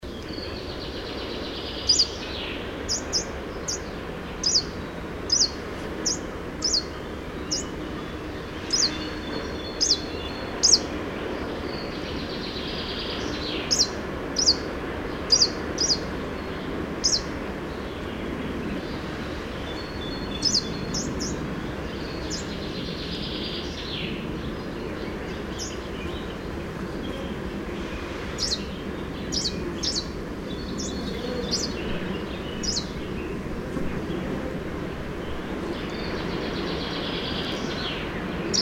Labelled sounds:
Greenish Warbler (Phylloscopus trochiloides)
- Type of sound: call
- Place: fællesskov, stevns, denmark, Denmark
- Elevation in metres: 2
- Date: 2012-05-24